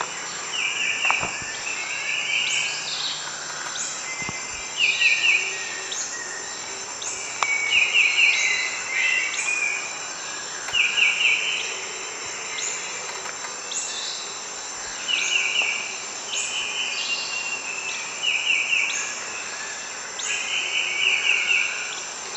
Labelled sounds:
Green Shrike-Vireo (Vireolanius pulchellus)
- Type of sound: song
- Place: Pipeline Road, Panama
- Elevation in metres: 70
- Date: 2013-04-05 07:00